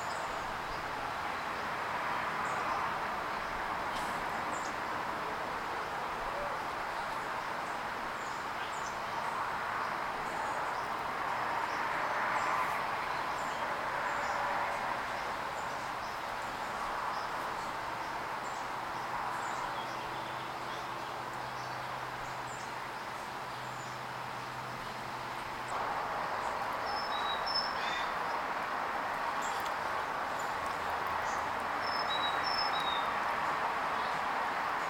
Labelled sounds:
Carolina Chickadee (Poecile carolinensis)